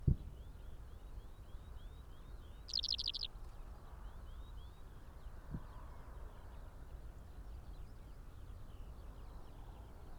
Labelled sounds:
Eurasian Skylark (Alauda arvensis)
- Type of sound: call
- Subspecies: arvensis
- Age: adult
- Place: Ryedale District, (near West Lutton), North Yorkshire, England, United Kingdom
- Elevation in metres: 100
- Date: 2021-03-22 07:32
- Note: Skylark call ... dpa 4060s in parabolic to MixPre3 ... not edited ... background noise